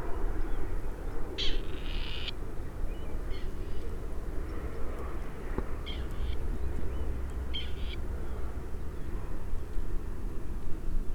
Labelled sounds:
Grey Partridge (Perdix perdix)
- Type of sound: call